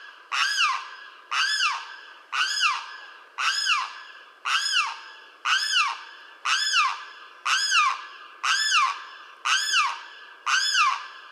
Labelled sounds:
Limpkin (Aramus guarauna)
- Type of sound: call